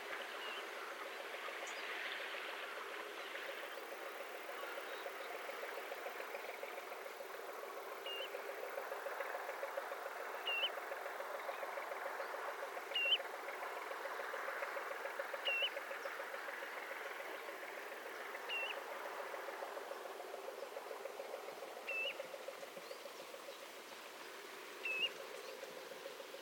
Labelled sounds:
Common Ringed Plover (Charadrius hiaticula)
- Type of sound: call
- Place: Gedser, Kroghage, Denmark
- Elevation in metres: 3
- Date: 2017-09-03 07:30